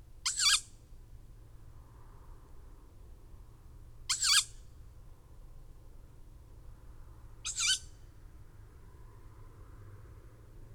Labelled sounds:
Tawny Owl (Strix aluco)
- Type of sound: call